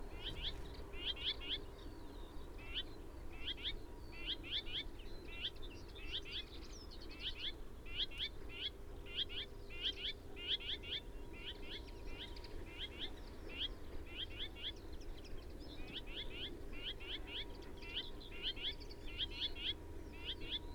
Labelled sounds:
Common Whitethroat (Curruca communis)
- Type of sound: call
- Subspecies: communis
- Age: adult
- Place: Ryedale District (near Helperthorpe), North Yorkshire, England, United Kingdom
- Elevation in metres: 80
- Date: 2021-06-05 06:12